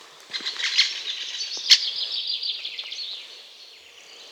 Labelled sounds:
Great Spotted Woodpecker (Dendrocopos major)
- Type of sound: alarm call, call
- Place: Grande-Rivière Château, Jura, Bourgogne-Franche-Comté, France
- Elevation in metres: 1100
- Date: 2021-03-31 07:30